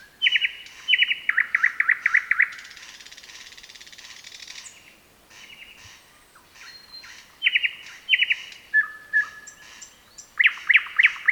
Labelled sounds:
Thrush Nightingale (Luscinia luscinia)
- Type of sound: song